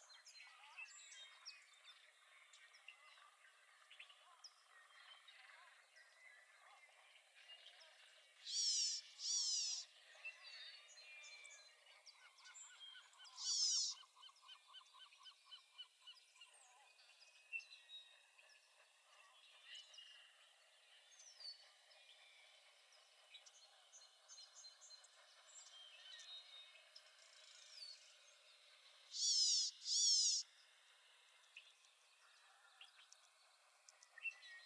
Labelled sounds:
California Gnatcatcher (Polioptila californica)
- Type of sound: call